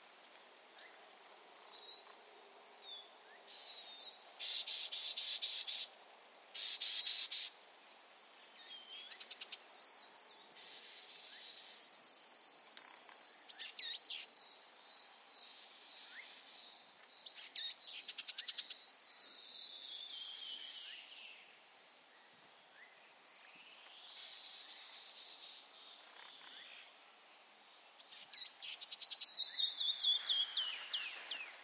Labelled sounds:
Black-tailed Gnatcatcher (Polioptila melanura)
- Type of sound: song